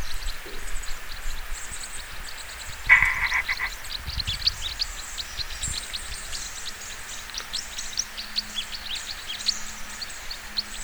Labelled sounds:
American Bushtit (Psaltriparus minimus)
- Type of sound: call